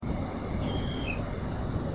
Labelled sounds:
Water Rail (Rallus aquaticus)
- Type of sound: nocturnal flight call
- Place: Kiskőrös, Gárdonyi Street, Hungary
- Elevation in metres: 100
- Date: 2023-05-24 22:00
- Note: This the nocturnal flight call, i only heard it once. It flew by quickly. Maybe some limicola species? Dunlin?